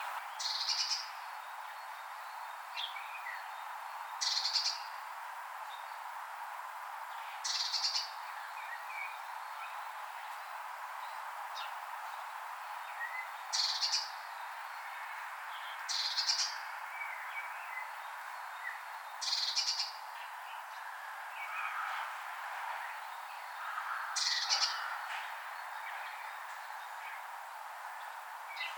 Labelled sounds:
Eurasian Blue Tit (Cyanistes caeruleus)
- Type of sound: call
- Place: Augsburg, Vogelmauer 13, Germany
- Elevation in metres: 480
- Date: 2016-02-07 08:30